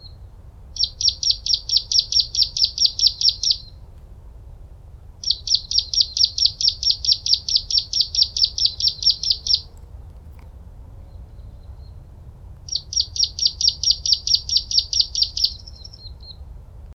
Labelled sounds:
Karoo Prinia (Prinia maculosa)
- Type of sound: song